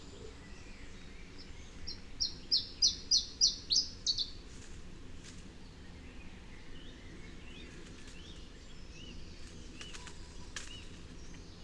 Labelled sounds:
Iberian Chiffchaff (Phylloscopus ibericus)
- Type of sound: song
- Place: Oudenaarde, Oost-Vlaanderen, Vlaanderen, Belgium
- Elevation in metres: 60
- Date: 2017-05-21 08:40